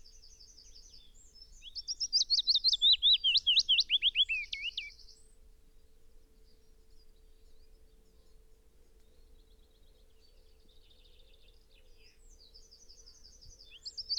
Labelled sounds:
Willow Warbler (Phylloscopus trochilus)
- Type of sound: song